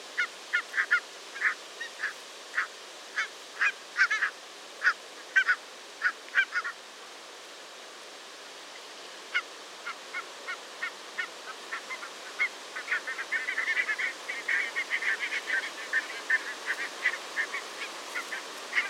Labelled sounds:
Barnacle Goose (Branta leucopsis)
- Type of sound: call
- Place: Bernissart, Hainaut, Wallonie, Belgium
- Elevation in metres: 20
- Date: 2020-10-31 15:00
- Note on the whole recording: Contact calls from a large group of foraging birds